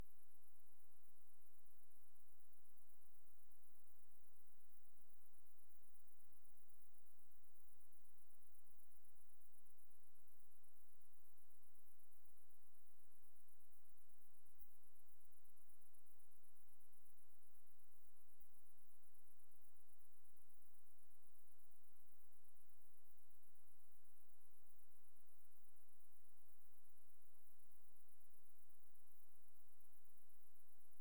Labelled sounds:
Great Green Bush-cricket (Tettigonia viridissima)
- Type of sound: calling song
- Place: Vaals, Vijlen, Netherlands
- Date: 2023-09-02 22:08